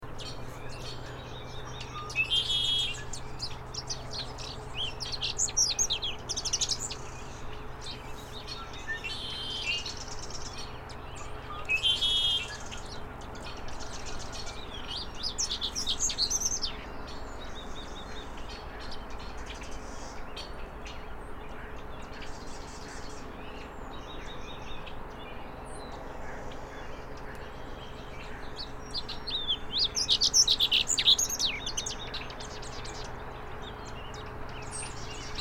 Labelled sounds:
Sooty Fox Sparrow (Passerella unalaschcensis)
- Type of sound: song
- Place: Swan Lake, Victoria, Vancouver Island, BC, Canada
- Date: 2013-03-29 09:04
- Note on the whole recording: foraging Recorded on a Marantz PMD661 recorder using a Sennheiser ME66 microphone